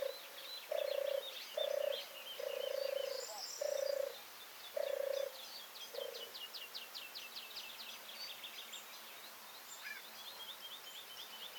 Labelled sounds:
European Turtle Dove (Streptopelia turtur)
- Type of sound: song